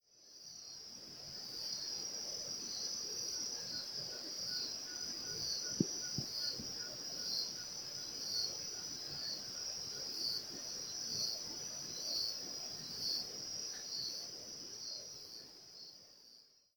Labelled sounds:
Ferruginous Pygmy Owl (Glaucidium brasilianum)
- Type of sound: song
- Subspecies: brasilianum
- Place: Península de Andresito, departamento General Manuel Belgrano, Misiones, Argentina
- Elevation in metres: 240
- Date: 2020-12-28 00:30
- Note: Individuo vocalizando espontáneamente en estrato medio, en borde de selva